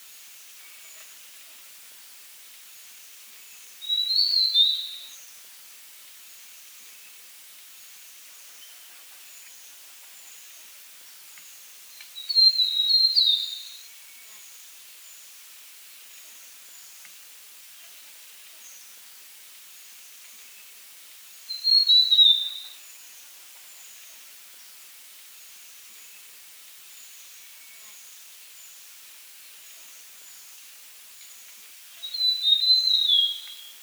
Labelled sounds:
Uganda Woodland Warbler (Phylloscopus budongoensis)
- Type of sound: song